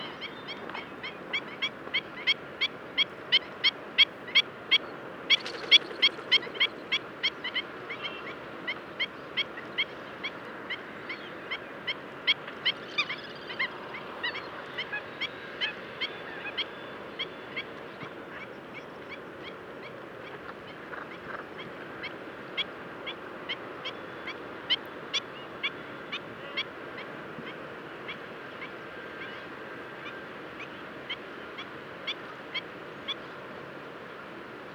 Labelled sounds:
Black-winged Stilt (Himantopus himantopus)
- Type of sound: call
- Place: Budai Township, Taiwan
- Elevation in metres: 0
- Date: 2020-11-04 11:30